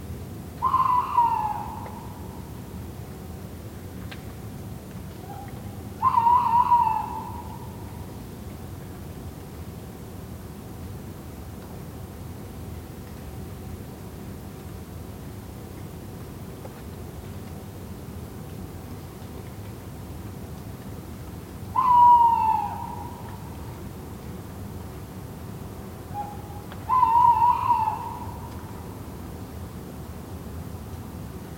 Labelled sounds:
Tawny Owl (Strix aluco)
- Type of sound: song
- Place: Kalmthout, Antwerpen, Vlaanderen, Belgium
- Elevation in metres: 20
- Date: 2020-09-30 08:00